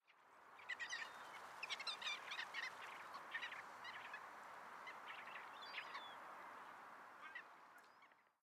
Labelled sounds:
Bar-tailed Godwit (Limosa lapponica)
- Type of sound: flight call
- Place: Blackrock Castle, Cork, County Cork, Ireland
- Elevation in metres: 0
- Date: 2020-02-28 17:06
- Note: Calls from a small flock of about ten Bar-tailed Godwits as they flew off due to the incoming tide. High pass filter applied below 1.3kHz, but still quite a bit of background noise